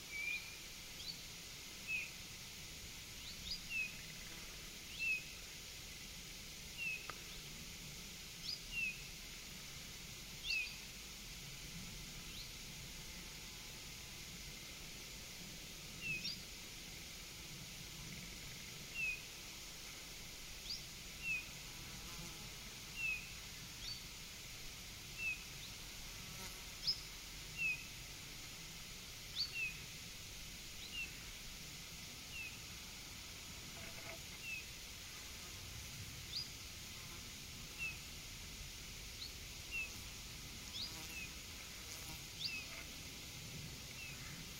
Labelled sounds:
Eurasian Bullfinch (Pyrrhula pyrrhula)
- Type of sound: call